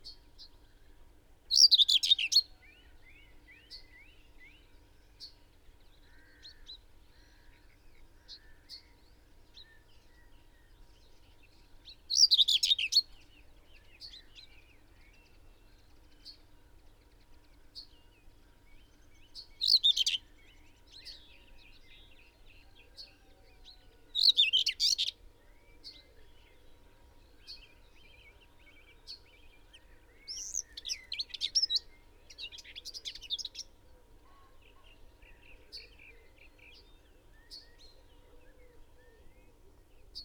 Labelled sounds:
Common Whitethroat (Curruca communis)
- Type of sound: song